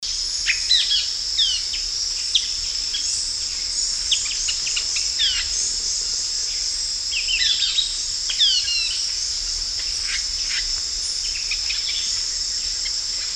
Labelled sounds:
Long-winged Antwren (Myrmotherula longipennis)
- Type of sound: call
- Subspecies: longipennis
- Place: Fredberg proper approach trail, Sipaliwini, Suriname
- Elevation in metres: 130
- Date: 2019-07-29 11:07
- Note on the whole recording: Two birds involved. Listen for "dee-duw" notes, of which every now and then the second is dropped